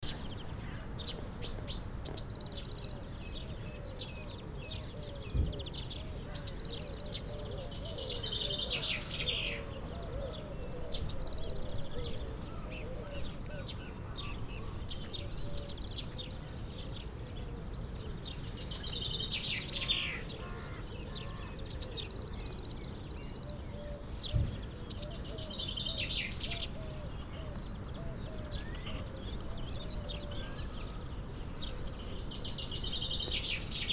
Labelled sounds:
Eurasian Blue Tit (Cyanistes caeruleus)
- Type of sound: call
- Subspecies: obscurus
- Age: adult
- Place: Great Britain (near Helperthorpe), North Yorkshire, England, United Kingdom
- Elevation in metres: 80
- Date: 2020-03-22 06:52
- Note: Blue tit call ... pre-amped mics in a SASS on tripod to LS 14 ... not filtered ... background noise